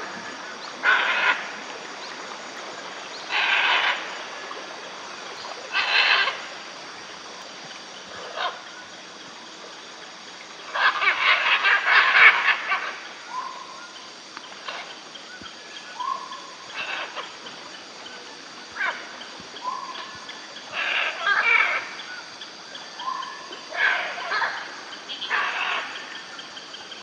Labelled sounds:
Scarlet Macaw (Ara macao)